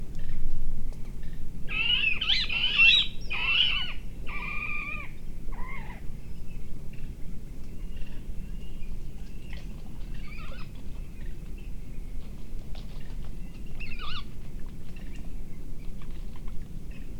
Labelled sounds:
Water Rail (Rallus aquaticus)
- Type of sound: song
- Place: Grystaviken, Enköping, Uppsala län, Sweden
- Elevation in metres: 0
- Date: 2020-10-16 17:49
- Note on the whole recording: SNR 52dB(ISO/ITU). Obs på Artportalen